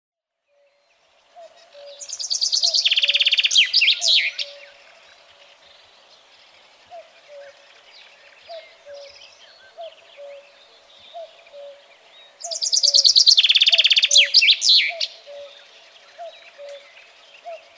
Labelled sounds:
Common Chaffinch (Fringilla coelebs)
- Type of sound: song
- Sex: male
- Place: Kaitamäki, Espoo, Uusimaa, Finland
- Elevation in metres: 20
- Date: 2014-06-01 06:30